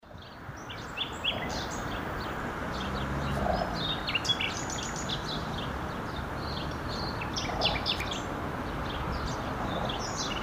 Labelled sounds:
Common Nightingale (Luscinia megarhynchos)
- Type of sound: song
- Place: Bucharest, Romania
- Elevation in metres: 80
- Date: 2015-04-29 18:30
- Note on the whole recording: I recorded this on a street in Crângași/Bucharest, near an small green space